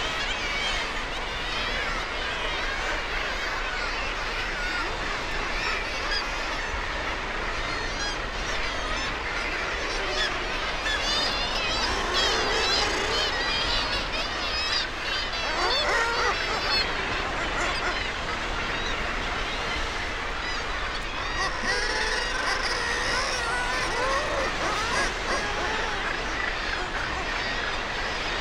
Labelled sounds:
Black-legged Kittiwake (Rissa tridactyla)